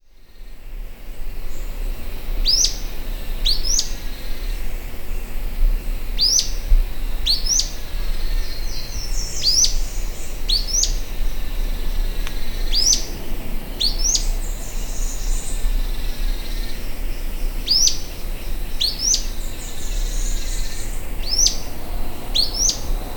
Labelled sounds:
Grey-bellied Spinetail (Synallaxis cinerascens)
- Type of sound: song
- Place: Rio Piracicaba, Minas Gerais, Brazil
- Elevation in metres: 750
- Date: 2016-02-03 09:00
- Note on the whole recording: ID 100% certain; no filter; 2m from the ground, 2m from mic; individual jumping around bushes. Atlantic semi-deciduous secondary forest. Recorded with ZOOM H5n and Sennheiser ME66 shotgun mic